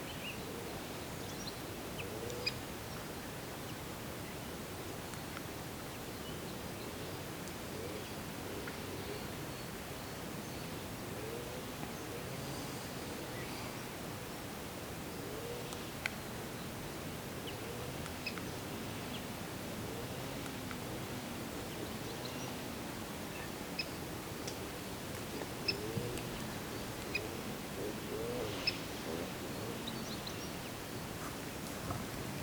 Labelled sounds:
Great Spotted Woodpecker (Dendrocopos major)
- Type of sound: call